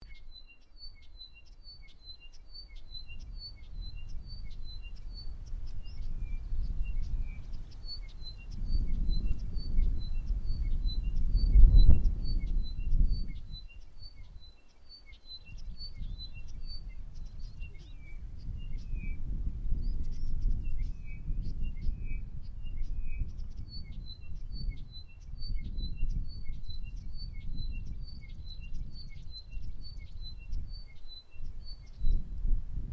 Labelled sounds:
Black-lored Cisticola (Cisticola nigriloris)
- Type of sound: song
- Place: Chelinda Camp, Nyika National Park, Malawi
- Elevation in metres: 2287
- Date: 2009-10-19
- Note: Quartet singing in response to playback. Seen. In scrubby area along river in grassland